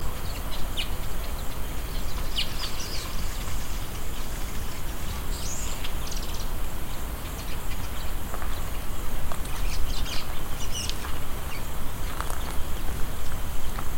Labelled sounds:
Village Weaver (Ploceus cucullatus)
- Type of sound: call, song
- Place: Kitwe Tailings Dam, Kitwe, Copperbelt, Zambia
- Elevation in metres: 1200
- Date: 2013-10-30 17:00
- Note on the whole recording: a group of around fifty males and females along woodland edge